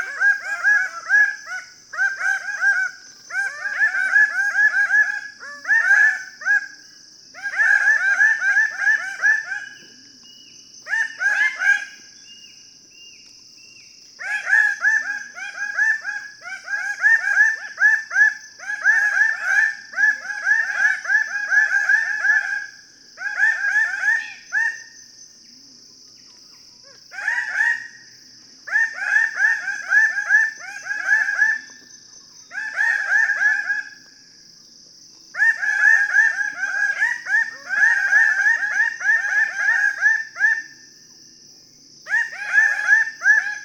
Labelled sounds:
Red Bird-of-paradise (Paradisaea rubra)
- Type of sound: song